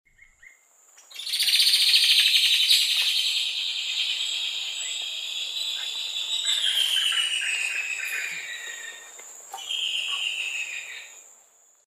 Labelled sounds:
Black-banded Woodcreeper (Dendrocolaptes picumnus)
- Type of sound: alarm call
- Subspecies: validus
- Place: Sucumbíos: 'Sacha Lodge', n bank Río Napo, Ecuador
- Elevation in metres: 220